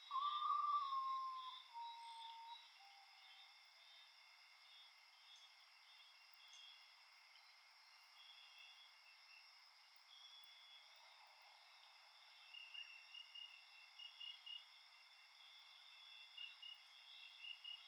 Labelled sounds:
Common Potoo (Nyctibius griseus)
- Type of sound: song